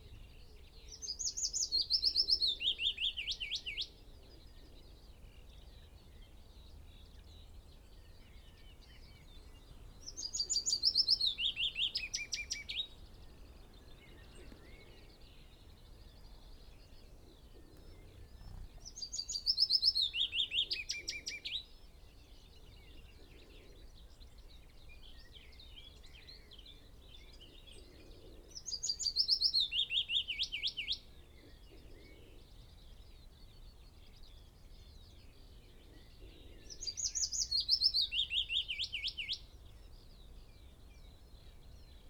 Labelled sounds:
Willow Warbler (Phylloscopus trochilus)
- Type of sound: song